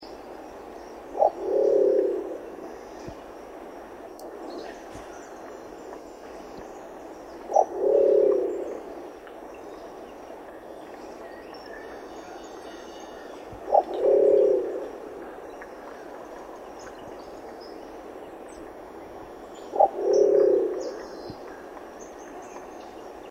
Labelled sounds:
Green Imperial Pigeon (Ducula aenea)
- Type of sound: call, song
- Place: Cotigao Wildlife Sanctuary, South Goa, Goa, India
- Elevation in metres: 550
- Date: 2017-02-19 08:30